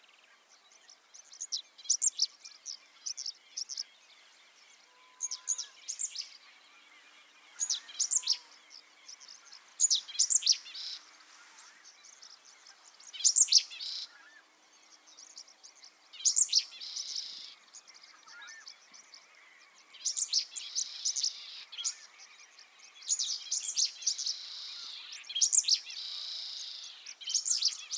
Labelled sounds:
Hellmayr's Pipit (Anthus hellmayri)
- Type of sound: song
- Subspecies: brasilianus
- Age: adult
- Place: Trilha do Talha-Mar, PARNA Lagoa do Peixe, Tavares, Rio Grande do Sul, Brazil
- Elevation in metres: 0
- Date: 2023-08-01